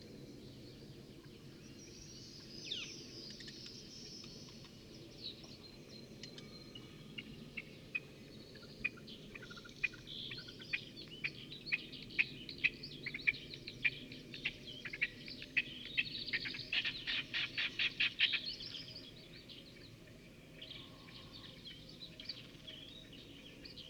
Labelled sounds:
Rock Partridge (Alectoris graeca)
- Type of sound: song